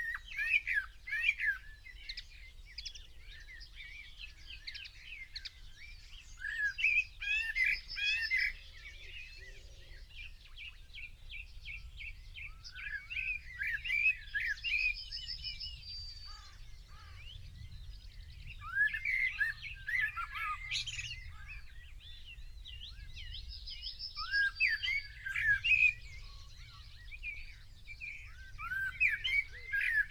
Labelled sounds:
European Goldfinch (Carduelis carduelis)
- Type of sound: song